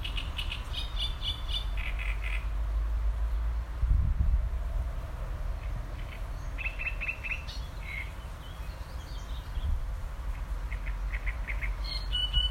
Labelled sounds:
Great Reed Warbler (Acrocephalus arundinaceus)
- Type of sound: song